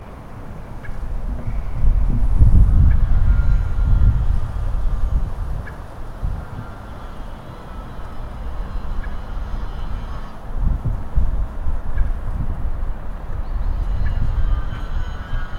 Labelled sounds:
Black-throated Thrush (Turdus atrogularis)
- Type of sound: call
- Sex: female
- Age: adult
- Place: Hoograven-Noord, Utrecht, Utrecht, Netherlands
- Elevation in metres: 0
- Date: 2021-01-13 16:02
- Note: At rest in apple tree. Softly calling